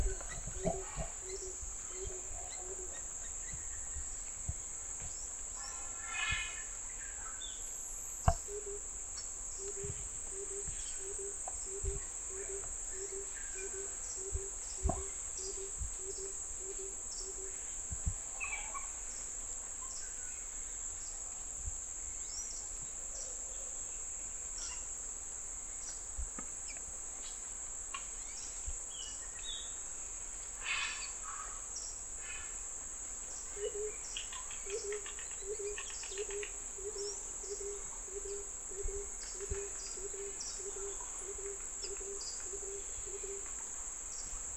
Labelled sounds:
Gilded Barbet (Capito auratus)
- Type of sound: song
- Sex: female, male
- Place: Caracaraí, Roraima, Brazil
- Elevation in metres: 100
- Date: 2016-01-22 08:00